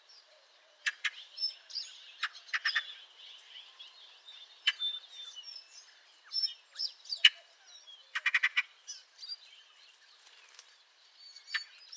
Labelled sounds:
Curve-billed Thrasher (Toxostoma curvirostre)